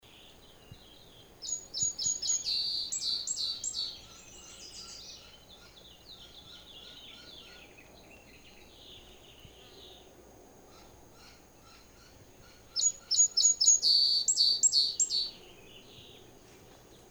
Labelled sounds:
Song Sparrow (Melospiza melodia)
- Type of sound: song
- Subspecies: fallax
- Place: San Bernardino National Wildlife Refuge, Cochise County, Arizona, United States
- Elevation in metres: 1100
- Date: 2011-06-12 08:20